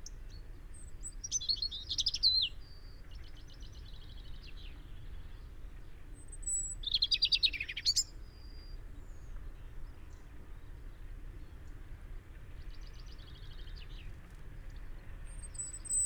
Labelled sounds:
European Robin (Erithacus rubecula)
- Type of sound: song